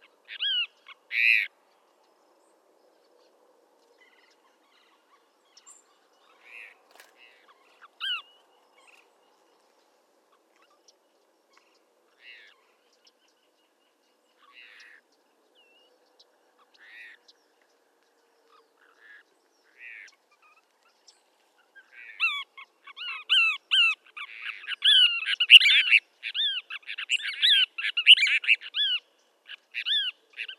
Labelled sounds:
Cassin's Kingbird (Tyrannus vociferans)